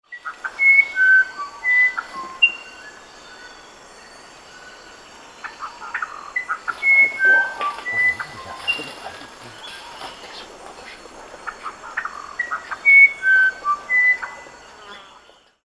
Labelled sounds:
Musician Wren (Cyphorhinus arada)
- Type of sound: canto
- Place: Cachoeira da Onça, Brazil
- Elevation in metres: 100
- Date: 2018-11-22 09:10